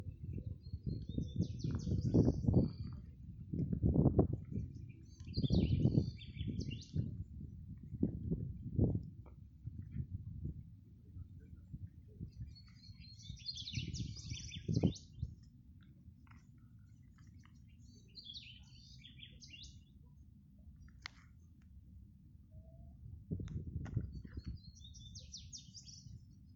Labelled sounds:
Yellow-bellied Seedeater (Sporophila nigricollis)
- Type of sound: song
- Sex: male
- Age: adult
- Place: Trinidad, Tunapuna/Piarco Regional Corporation, Trinidad & Tobago
- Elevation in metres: 240
- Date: 2020-10-11 17:00
- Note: Bird watched singing from pine tree. House Wren singing loudly at same time. Phone recording